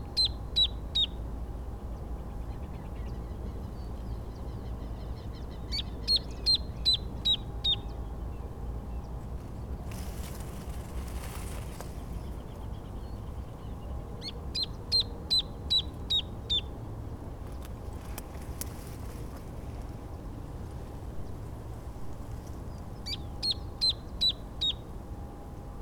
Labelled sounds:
Freckle-breasted Thornbird (Phacellodomus striaticollis)
- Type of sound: song